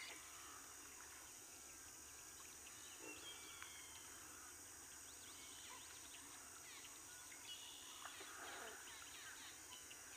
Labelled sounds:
Western Osprey (Pandion haliaetus)
- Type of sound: call